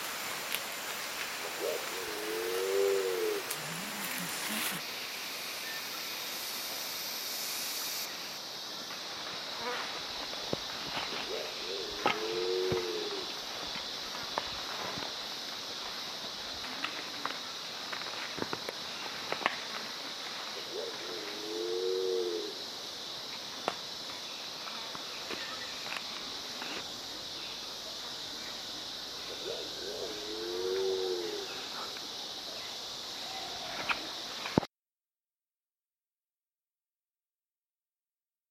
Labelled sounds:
Finsch's Imperial Pigeon (Ducula finschii)
- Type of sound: song
- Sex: female, male
- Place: Garu WMA, West New Britain Province, Papua New Guinea
- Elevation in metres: 30
- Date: 2019-09-16 09:30
- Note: Calls from single individual